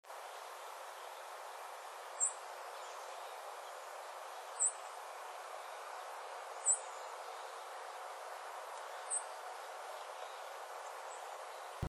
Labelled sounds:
White-crowned Sparrow (Zonotrichia leucophrys)
- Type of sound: flight call
- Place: Rocky Point Bird Observatory, Vancouver Island, BC, Canada
- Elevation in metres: 5
- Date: 2010-09-04 07:15
- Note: 'Flight calls,' given while perched. Hatch-year bird